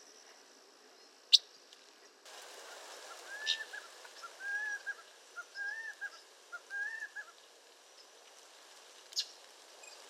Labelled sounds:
Dickcissel (Spiza americana)
- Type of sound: call